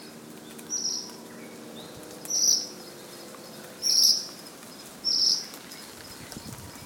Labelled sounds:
Ryukyu Minivet (Pericrocotus tegimae)
- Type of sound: flight call
- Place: Kunigami-son, Kunigami-gun, Okinawa-ken, Japan
- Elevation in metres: 130
- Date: 2018-03-07 10:00